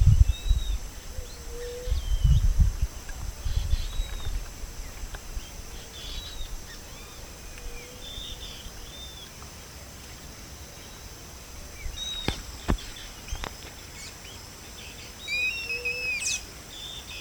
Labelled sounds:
Southern Beardless Tyrannulet (Camptostoma obsoletum)